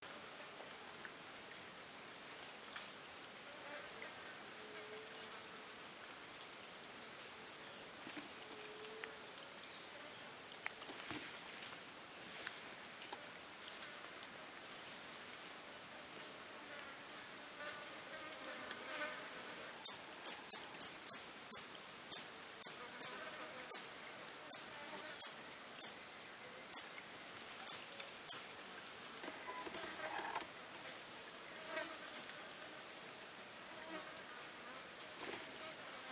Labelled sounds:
Pectoral Sparrow (Arremon taciturnus)
- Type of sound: alarm call, call
- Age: adult
- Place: Taquaral de Goiás, Taquaral de Goiás, Goiás, Brazil
- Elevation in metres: 750
- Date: 2023-05-12 10:39
- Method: in the hand